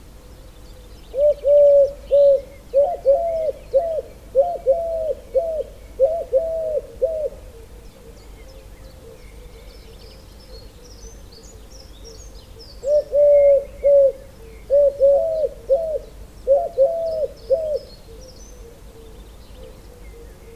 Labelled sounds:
Eurasian Collared Dove (Streptopelia decaocto)
- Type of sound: call
- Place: Roosendaal, Roosendaal, Noord-Brabant, Netherlands
- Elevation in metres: 10
- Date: 2020-04-19 07:00